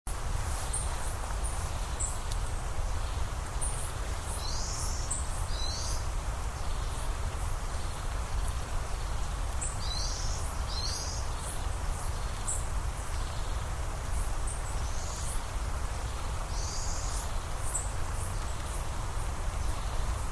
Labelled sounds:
White-banded Tyrannulet (Mecocerculus stictopterus)
- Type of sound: song
- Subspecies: stictopterus
- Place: La Libertad, Cañar, Ecuador
- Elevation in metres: 3000
- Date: 2002-08-10 18:00